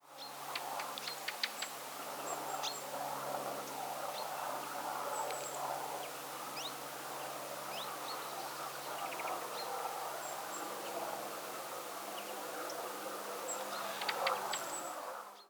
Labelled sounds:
Ring Ouzel (Turdus torquatus)
- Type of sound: call
- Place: Murat-sur-Vèbre, Tarn, Occitanie, France
- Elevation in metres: 1100
- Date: 2017-10-20 16:40